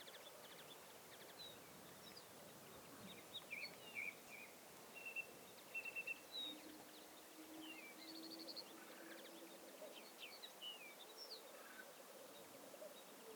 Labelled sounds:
Black Grouse (Lyrurus tetrix)
- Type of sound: song